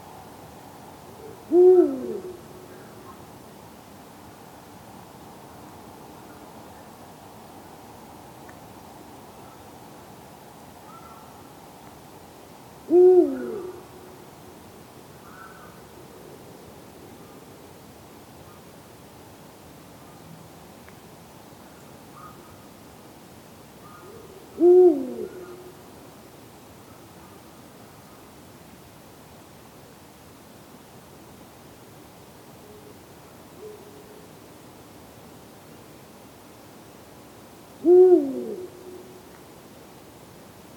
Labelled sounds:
Eurasian Eagle-Owl (Bubo bubo)
- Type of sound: song
- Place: Arrondissement Antwerpen (near Kalmthout), Antwerp, Flanders, Belgium
- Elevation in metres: 20
- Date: 2023-02-16 09:00